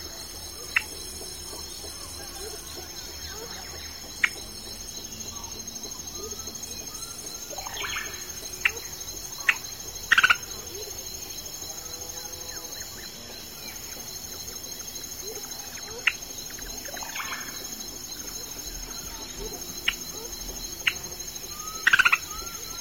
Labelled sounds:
Rusty-fronted Tody-Flycatcher (Poecilotriccus latirostris)
- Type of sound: call